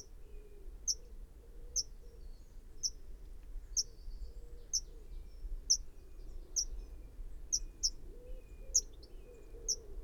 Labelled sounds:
Yellowhammer (Emberiza citrinella)
- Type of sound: call